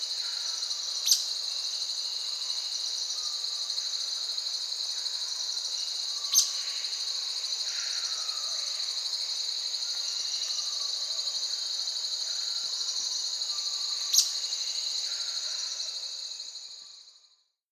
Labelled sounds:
Common Scale-backed Antbird (Willisornis poecilinotus)
- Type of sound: call
- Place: Reserva Natural Palmarí, Rio Javarí, AM, Brazil
- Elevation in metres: 80
- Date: 2018-08-22 07:00